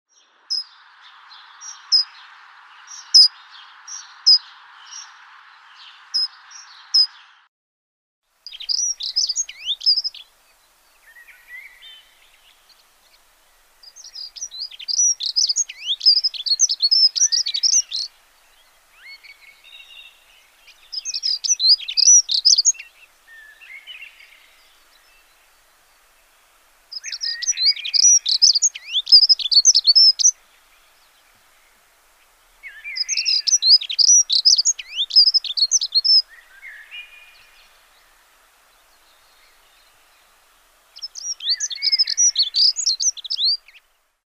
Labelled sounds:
Dunnock (Prunella modularis)
- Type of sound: song
- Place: Uccle, Bruxelles, Belgium
- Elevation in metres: 100
- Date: 2020-04-19 10:30